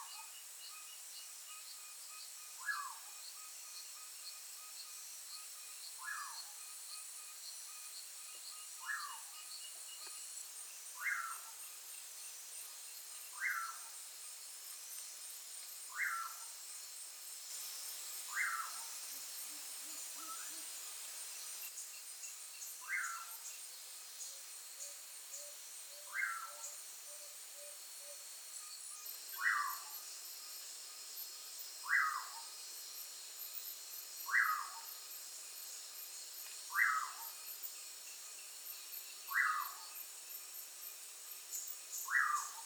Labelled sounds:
Pauraque (Nyctidromus albicollis)
- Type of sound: song